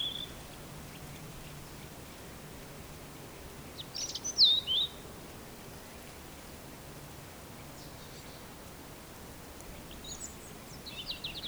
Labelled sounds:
European Robin (Erithacus rubecula)
- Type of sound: song